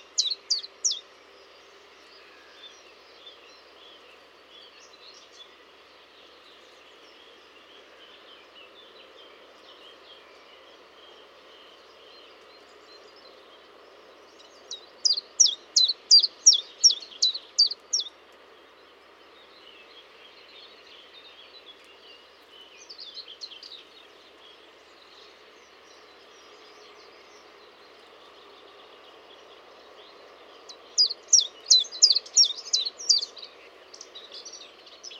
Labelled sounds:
Common Chiffchaff (Phylloscopus collybita)
- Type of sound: song